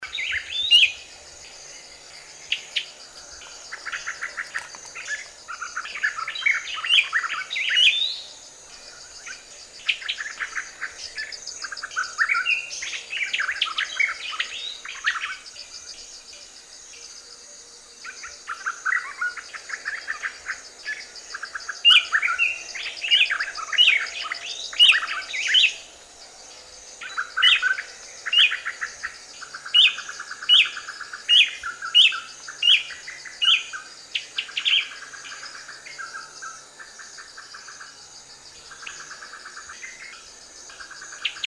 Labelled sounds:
Little Greenbul (Eurillas virens)
- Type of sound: call, song
- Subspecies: virens
- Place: Lake Barombi Mbo, Cameroon
- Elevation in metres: 700
- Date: 2012-03-28
- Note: Loud calls from Red-tailed Greenbul, tried to edit as many out as possible